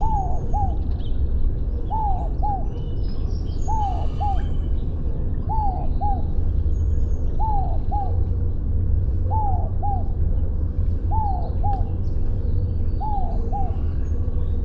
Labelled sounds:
Inca Dove (Columbina inca)
- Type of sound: song
- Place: Mx, Distrito Federal, Lomas de Bezares, Calle Colina, Mexico
- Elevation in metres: 2400
- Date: 2019-03-18 10:00